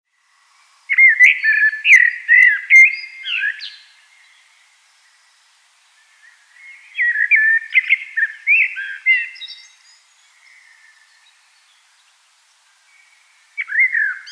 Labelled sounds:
Common Blackbird (Turdus merula)
- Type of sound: song
- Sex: male
- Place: Madonas novads, Vidzeme, Latvia
- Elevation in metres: 100
- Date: 2017-05-06 19:34
- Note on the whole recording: One of a series of longer recordings of probably the same individual. Recorded from Webcam Lesser spotted eagle (Mazais erglis) 2, Madonas novads, Vidzeme, Latvia